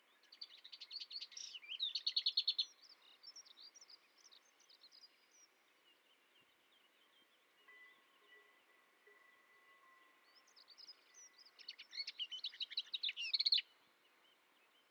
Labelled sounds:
Lesser Whitethroat (Curruca curruca)
- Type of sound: complex song, song
- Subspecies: curruca
- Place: La Giettaz, Savoie, Auvergne-Rhône-Alpes, France
- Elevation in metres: 1700
- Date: 2020-06-14 07:30